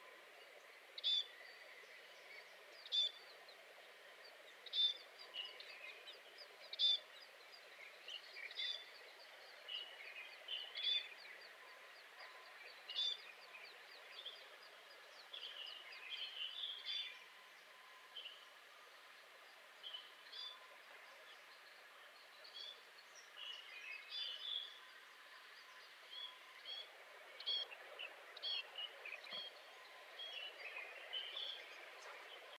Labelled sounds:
Scaly-breasted Munia (Lonchura punctulata)
- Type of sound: begging call